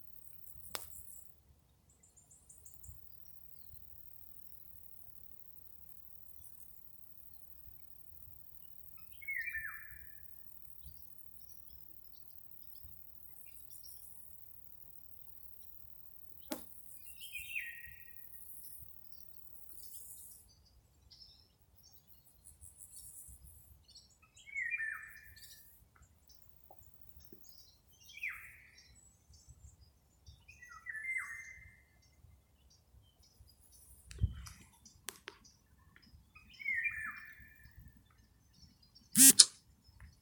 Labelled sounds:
Eurasian Golden Oriole (Oriolus oriolus)
- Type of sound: song